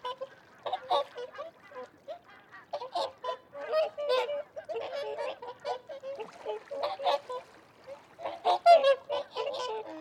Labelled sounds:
Whooper Swan (Cygnus cygnus)
- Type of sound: call